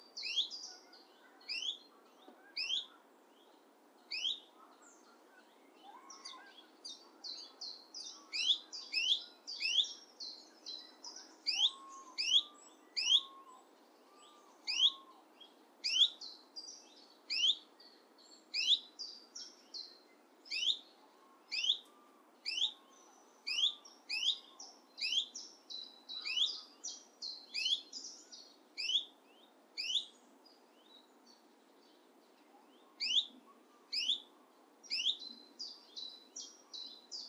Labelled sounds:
Common Chiffchaff (Phylloscopus collybita)
- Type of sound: call, song
- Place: Oder-Spree (near Storkow (Mark)), Brandenburg, Germany
- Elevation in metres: 40
- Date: 2020-07-17 05:40